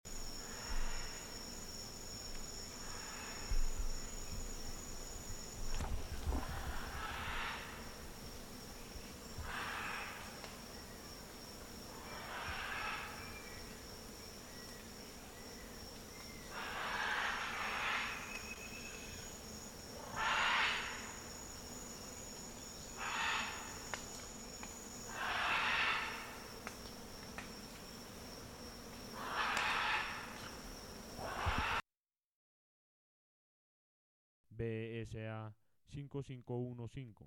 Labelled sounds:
Scarlet Macaw (Ara macao)
- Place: PNN Chiribiquete, cunaré- Amú, Colombia
- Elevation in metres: 350
- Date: 2001-01-02